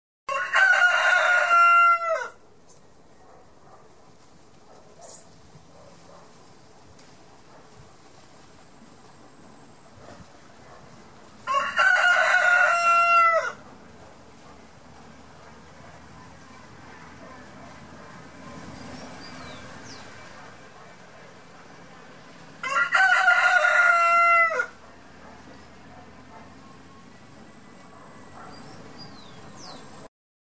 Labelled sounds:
Red Junglefowl (Gallus gallus)
- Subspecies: domesticus
- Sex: male
- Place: Pérez Zeledón, San José, Costa Rica
- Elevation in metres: 700
- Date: 2014-11-13 10:51